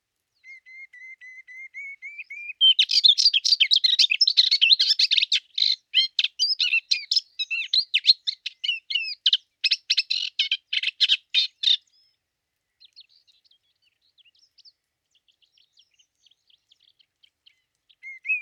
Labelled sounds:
Moustached Warbler (Acrocephalus melanopogon)
- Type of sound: song
- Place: Arrondissement d'Arles (near Arles), Bouches-du-Rhone, Provence-Alpes-Côte d'Azur, France
- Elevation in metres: 0
- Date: 2023-04-10 08:30